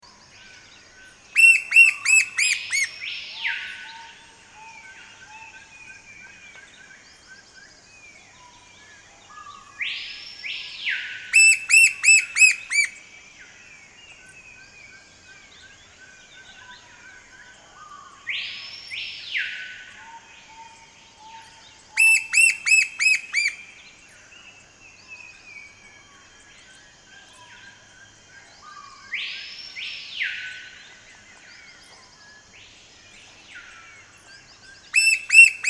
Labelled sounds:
Cream-colored Woodpecker (Celeus flavus)
- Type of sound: call
- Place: Cristalino Jungle Lodge, MT, Brazil
- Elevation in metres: 260
- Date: 2012-10-10 07:00
- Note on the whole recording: calls from a female bird in the canopy of tall primary forest, given in response to playback. Recorded from a canopy tower